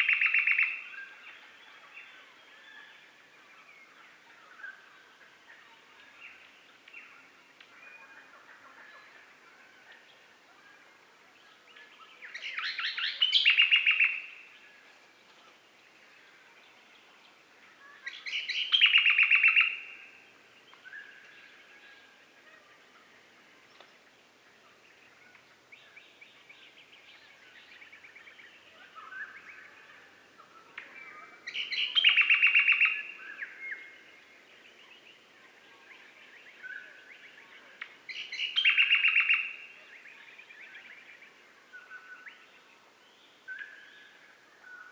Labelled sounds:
Brown Honeyeater (Lichmera indistincta)
- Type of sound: song